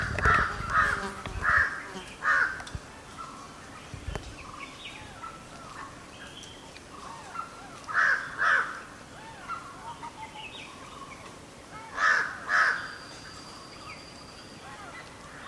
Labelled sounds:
Indian Jungle Crow (Corvus culminatus)
- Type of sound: call
- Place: Tamhini, Pune, India
- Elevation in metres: 600
- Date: 2011-04-09 18:06